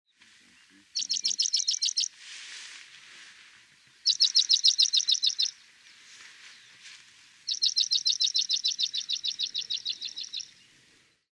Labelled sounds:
African Pipit (Anthus cinnamomeus)
- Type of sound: display flight
- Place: Memel area, Free State, South Africa
- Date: 2014-10-25 07:00